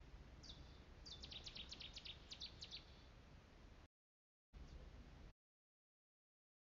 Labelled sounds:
Cetti's Warbler (Cettia cetti)
- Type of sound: song
- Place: Emamzadeh 'Abdollah, Fars Province, Iran
- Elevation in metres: 2000
- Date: 2021-04-14 18:30